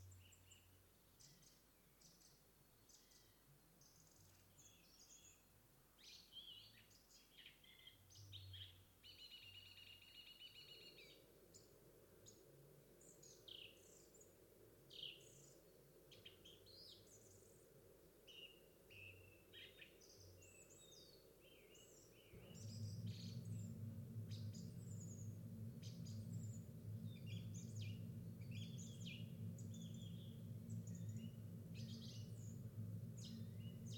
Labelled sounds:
Song Thrush (Turdus philomelos)